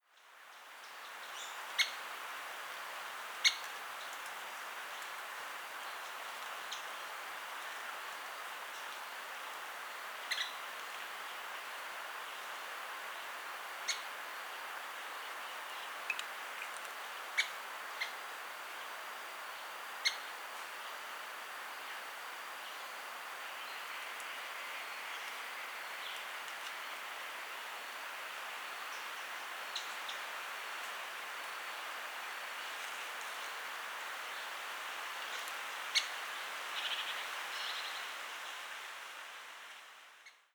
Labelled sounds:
Grey-capped Pygmy Woodpecker (Yungipicus canicapillus)
- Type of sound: call
- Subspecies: canicapillus
- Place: Entrance Road, Huay Kha Khaeng WS, Uthaithani, Thailand
- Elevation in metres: 180
- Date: 2020-08-02 11:03